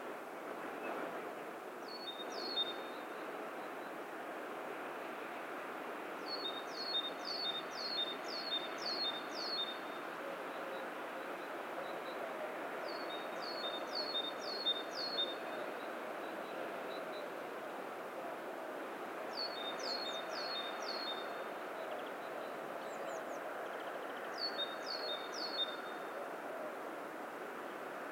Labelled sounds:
Great Tit (Parus major)
- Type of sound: song